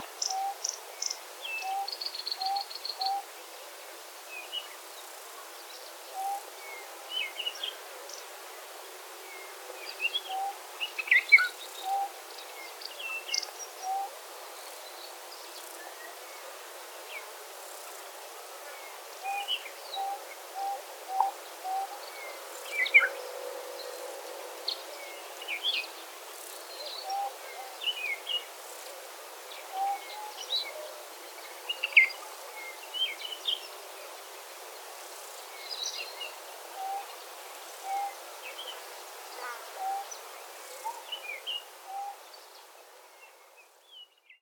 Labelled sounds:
Red-chested Flufftail (Sarothrura rufa)
- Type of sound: call
- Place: City of Matlosana (near Klerksdorp), Southern DC, North West, South Africa
- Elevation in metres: 1300
- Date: 2021-03-13 17:30
- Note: This call I got from an area of scattered thorn trees with dense grass and weed cover on the ground. The only one that seems to fit is a Red-chested Flufftail?